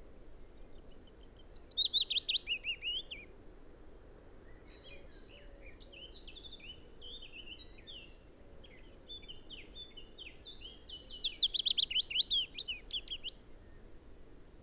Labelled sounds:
Willow Warbler (Phylloscopus trochilus)
- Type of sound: song